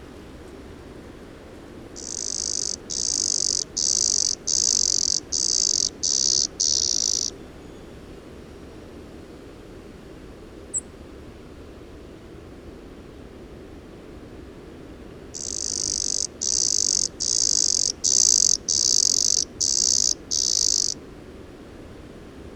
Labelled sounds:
Clay-colored Sparrow (Spizella pallida)
- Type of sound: song